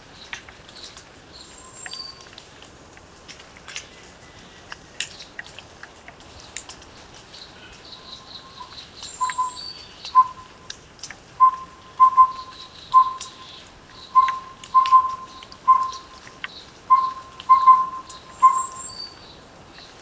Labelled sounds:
Collared Owlet (Taenioptynx brodiei)
- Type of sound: song